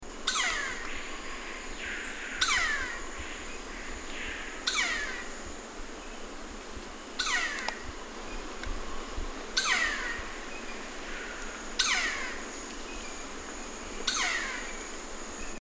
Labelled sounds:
Red-necked Woodpecker (Campephilus rubricollis)
- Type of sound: song
- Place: Rebio do Gurupi, Brazil
- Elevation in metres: 80
- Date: 2018-06-26 09:30